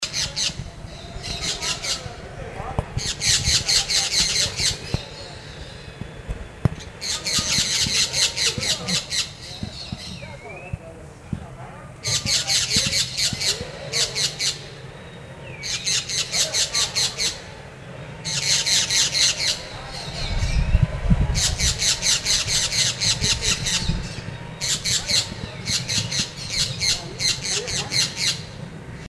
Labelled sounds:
Plain Parakeet (Brotogeris tirica)
- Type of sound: call
- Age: adult
- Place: São Paulo, São Paulo, São Paulo, Brazil
- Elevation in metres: 800
- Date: 2021-01-21 09:00
- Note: Two plain parakeets were calling from a tree outside our house. Recording equipment: iPhone 6x with external Shure MV5 microphone, SpectrumView app